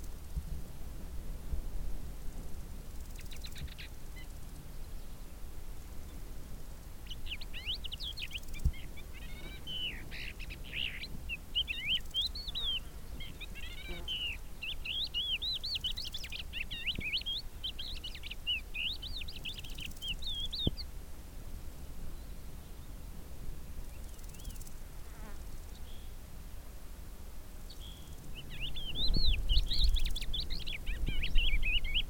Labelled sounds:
Crested Lark (Galerida cristata)
- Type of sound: song